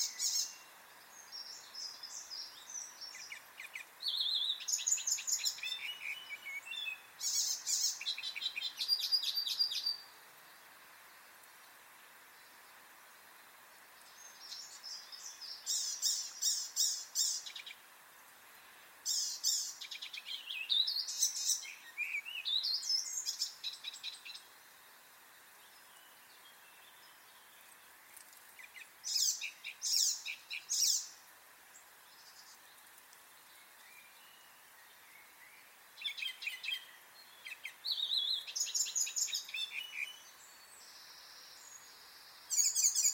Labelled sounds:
Icterine Warbler (Hippolais icterina)
- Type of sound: song